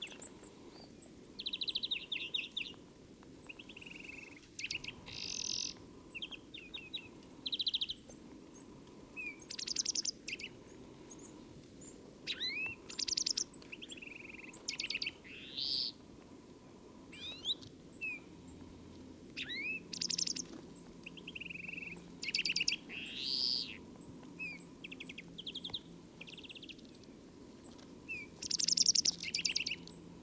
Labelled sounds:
European Greenfinch (Chloris chloris)
- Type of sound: song